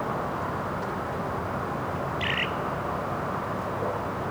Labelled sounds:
Eurasian Skylark (Alauda arvensis)
- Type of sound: call, nocturnal flight call
- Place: Plaça Vila VNG - Catalunya, Spain
- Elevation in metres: 20
- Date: 2023-11-06 00:15